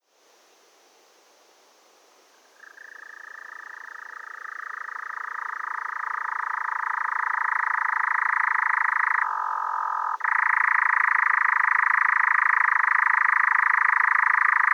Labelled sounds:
European Nightjar (Caprimulgus europaeus)
- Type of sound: call, song
- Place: Castellane, Alpes-de-Haute-Provence, Provence-Alpes-Côte d'Azur, France
- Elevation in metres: 1300
- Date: 2019-07-04 04:00
- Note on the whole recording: close by